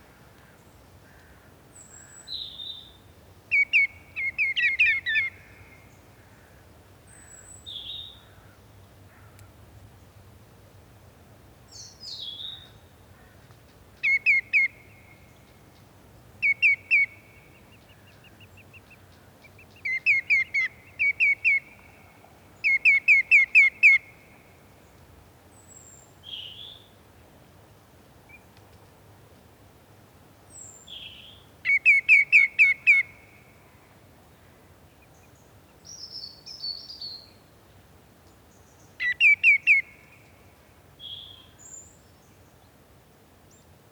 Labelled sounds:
Common Greenshank (Tringa nebularia)
- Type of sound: call